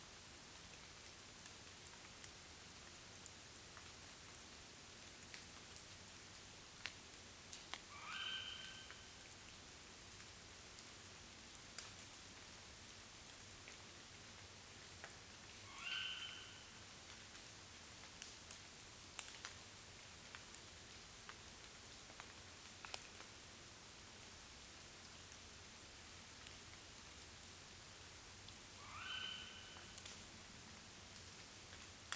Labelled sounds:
Tawny Owl (Strix aluco)